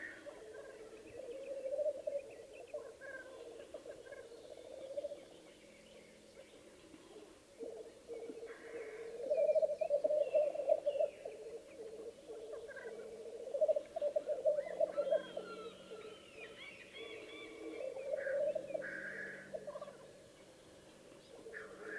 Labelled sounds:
Black Grouse (Lyrurus tetrix)
- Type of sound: lekking/play